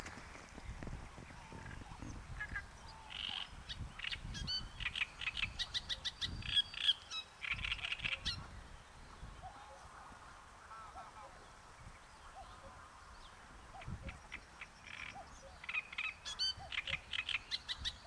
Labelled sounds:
Great Reed Warbler (Acrocephalus arundinaceus)
- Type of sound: song
- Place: Schweinfurt (near Röthlein), Unterfranken, Bayern, Germany
- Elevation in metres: 200
- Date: 2018-05-12 13:30